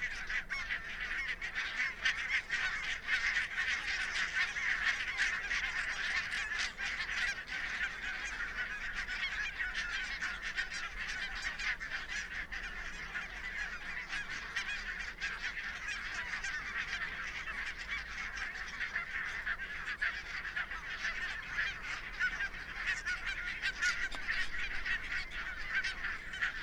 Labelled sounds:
Barnacle Goose (Branta leucopsis)